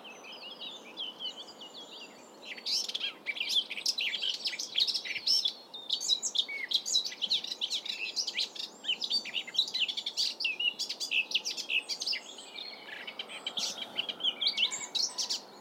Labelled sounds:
Eurasian Blackcap (Sylvia atricapilla)
- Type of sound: song